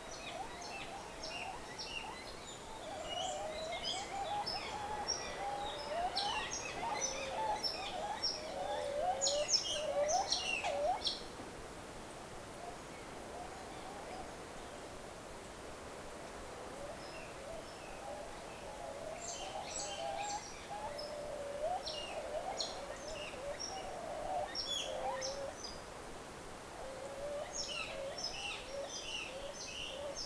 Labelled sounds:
Grey-faced Petrel (Pterodroma gouldi)
- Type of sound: flight call